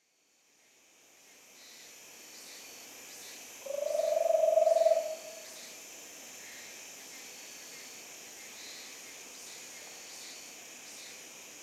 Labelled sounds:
Golden-whiskered Barbet (Psilopogon chrysopogon)
- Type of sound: call, song
- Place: near Ginseng Camp, Maliau Basin, Sabah, Malaysia
- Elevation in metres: 750
- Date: 2015-07-28 10:00